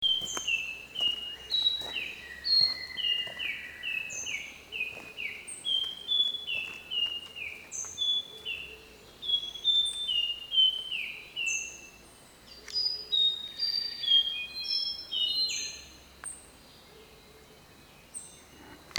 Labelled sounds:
Northern Nightingale-Wren (Microcerculus philomela)
- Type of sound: song
- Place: Parque Nacional La Muralla, Olancho, Honduras
- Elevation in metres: 900
- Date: 2016-07-28 06:30